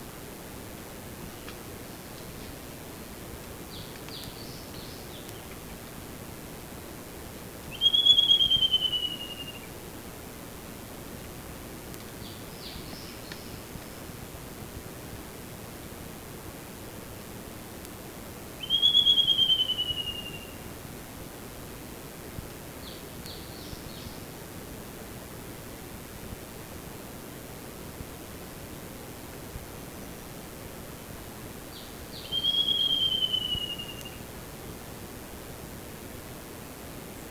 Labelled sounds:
Slaty-crowned Antpitta (Grallaricula nana)
- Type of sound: song